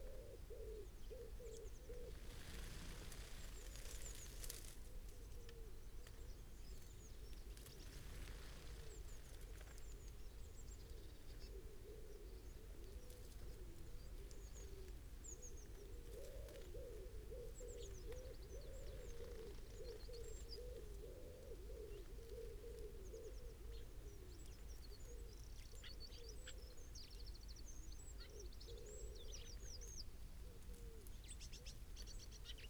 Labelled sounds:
Eurasian Tree Sparrow (Passer montanus)
- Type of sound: call, flight call, wing beats
- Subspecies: montanus
- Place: Ryedale District (near West Lutton), North Yorkshire, England, United Kingdom
- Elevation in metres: 100
- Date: 2021-08-24 07:10